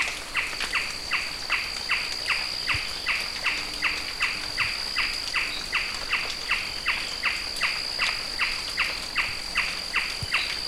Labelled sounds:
Long-tailed Tapaculo (Scytalopus micropterus)
- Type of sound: song